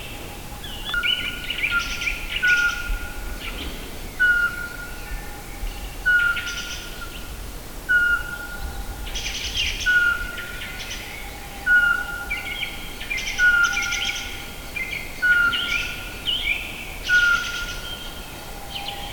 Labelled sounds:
Eurasian Pygmy Owl (Glaucidium passerinum)
- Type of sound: song
- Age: adult
- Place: Norra Ljungsjömåla, Blekinge län, Sweden
- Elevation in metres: 120
- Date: 2020-04-20 20:30
- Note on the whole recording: Normalized Fir tree stand